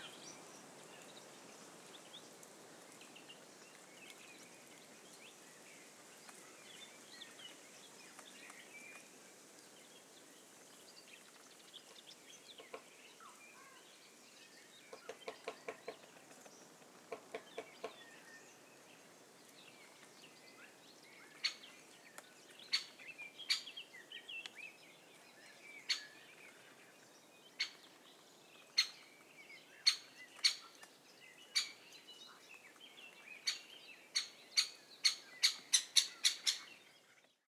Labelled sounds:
Great Spotted Woodpecker (Dendrocopos major)
- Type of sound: call